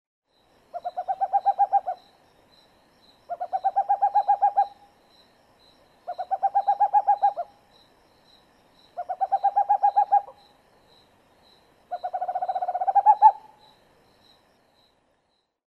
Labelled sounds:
Tropical Screech Owl (Megascops choliba)
- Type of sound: song
- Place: La Rinconada (3 km al SW de Saladillo), Saladillo, provincia Buenos Aires, Argentina
- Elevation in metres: 45